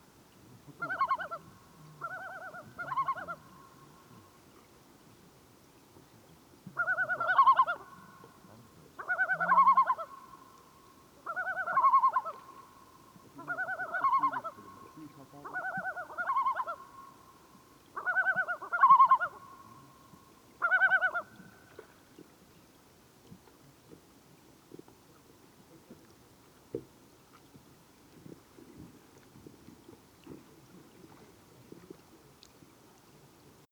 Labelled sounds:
Yellow-billed Loon (Gavia adamsii)
- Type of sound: call
- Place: Allaikhovsky District, Sakha Republic, Russian Federation
- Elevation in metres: 10
- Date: 2017-07-08 19:30